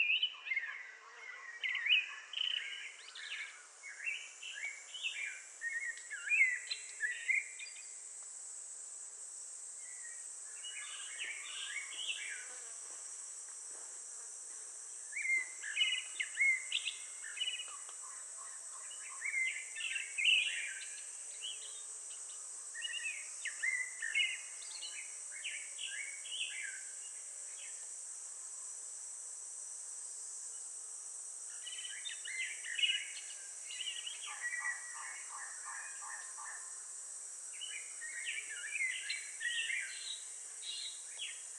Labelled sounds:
Rufous-backed Thrush (Turdus rufopalliatus)
- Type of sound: song